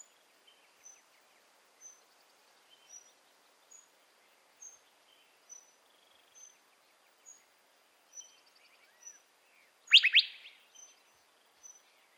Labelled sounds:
Curve-billed Thrasher (Toxostoma curvirostre)
- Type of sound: call